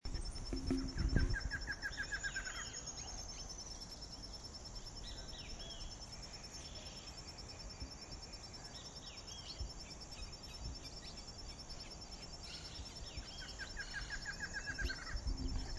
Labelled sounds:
Bar-crested Antshrike (Thamnophilus multistriatus)
- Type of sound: call
- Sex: female
- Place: Fusagasuga, Cundinamarca, Colombia
- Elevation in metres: 1300
- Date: 2013-06-01 09:00